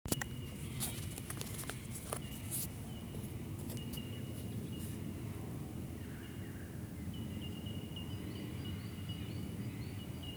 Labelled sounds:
Bell Miner (Manorina melanophrys)
- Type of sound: call
- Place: Faulconbridge, Blue Mountains City Council, New South Wales, Australia
- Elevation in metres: 440
- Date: 2019-02-11 07:55
- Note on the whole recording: The location is a lookout overlooking a valley with a river that the birds were calling from